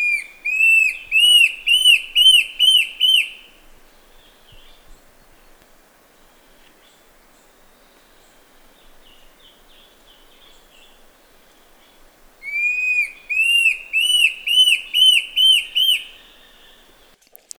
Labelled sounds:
Tufted Antshrike (Mackenziaena severa)
- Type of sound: canto